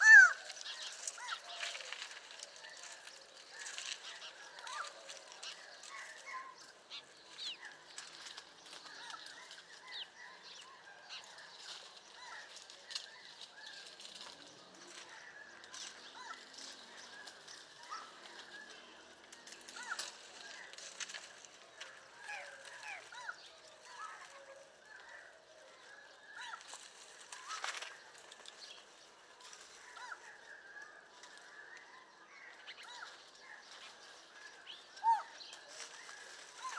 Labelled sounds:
Sinaloa Crow (Corvus sinaloae)
- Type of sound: call